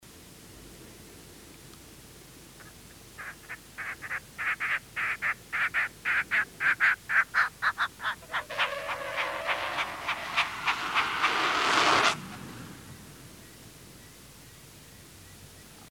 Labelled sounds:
Imperial Snipe (Gallinago imperialis)
- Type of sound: song
- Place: Zamora-Chinchipe: Reserva Tapichalaca páramo, Ecuador
- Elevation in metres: 3030
- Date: 2004-01-30 18:51
- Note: Treeline